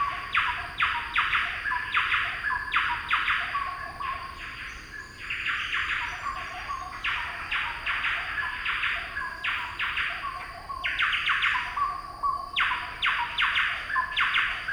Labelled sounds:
Chowchilla (Orthonyx spaldingii)
- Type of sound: song